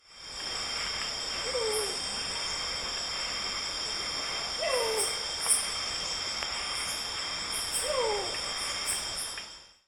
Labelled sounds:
Brown Hawk-Owl (Ninox scutulata)
- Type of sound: call
- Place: KM 16-18, Kaengkrachan NP, Thailand
- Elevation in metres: 380
- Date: 2016-04-24 20:30
- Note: 'yeow' calls